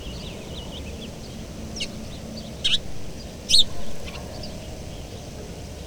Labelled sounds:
House Sparrow (Passer domesticus)
- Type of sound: call
- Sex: male
- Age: adult
- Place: Xochimilco (near Ciudad de México), Ciudad de México, Mexico
- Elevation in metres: 2300
- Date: 2020-12-14 07:00